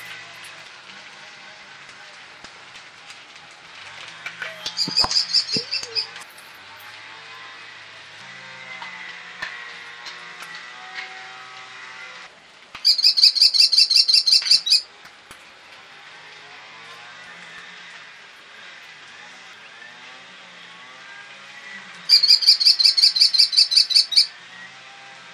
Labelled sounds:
American Kestrel (Falco sparverius)
- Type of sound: song